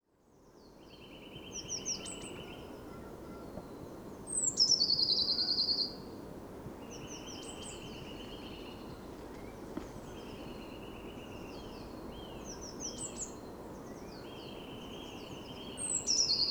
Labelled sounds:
Eurasian Blue Tit (Cyanistes caeruleus)
- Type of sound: call, song
- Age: adult
- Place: Ågesta Bird Observation Tower (near Huddinge), Huddinge Municipality, Stockholm County, Sweden
- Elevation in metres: 20
- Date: 2023-03-26 10:00